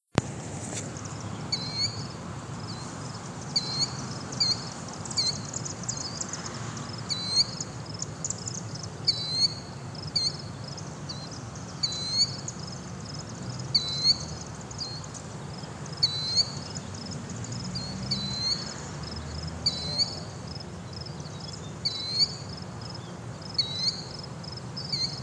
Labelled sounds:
Killdeer (Charadrius vociferus)
- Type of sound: alarm call, call, faint calls from young
- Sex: male
- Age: juvenile
- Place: Millbury, Worcester, Massachusetts, United States
- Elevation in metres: 120
- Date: 2013-06-17 19:45
- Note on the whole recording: Two adult Killdeer, two young-for a total of four. Female looked to be making another nest site about 30 feet away from the other three and male was busy trying to herd the young. Faint calls from the young can be heard as it called back to its father. Toward the end you will hear more rabid calls coming from the adult which would make the young gather toward him really close as he appeared to fan his tail (don't know for sure as I didn't have my bins and it was getting dark out